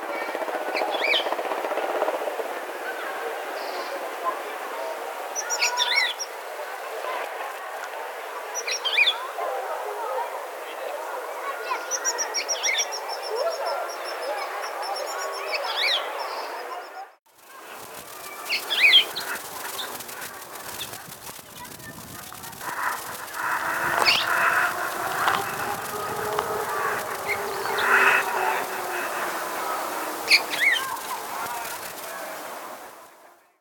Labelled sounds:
Tenerife Blue Chaffinch (Fringilla teydea)